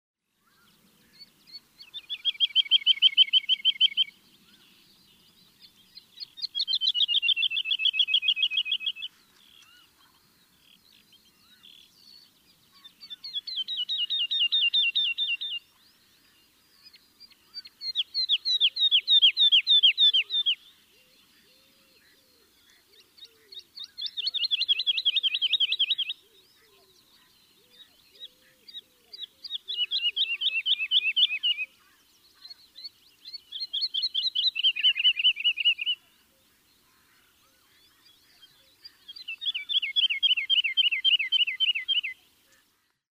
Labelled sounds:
Woodlark (Lullula arborea)
- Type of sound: song
- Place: Kalmthout, Antwerpen, Vlaanderen, Belgium
- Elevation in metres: 20
- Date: 2021-05-18 06:40